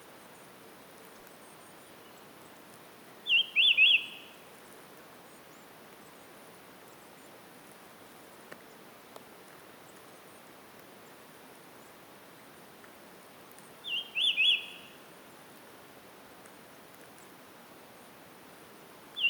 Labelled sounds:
White-whiskered Laughingthrush (Trochalopteron morrisonianum)
- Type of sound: song